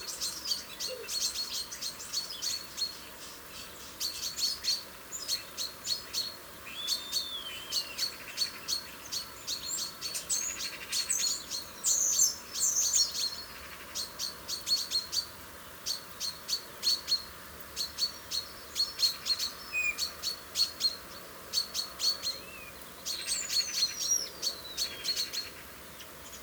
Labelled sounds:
Common Chaffinch (Fringilla coelebs)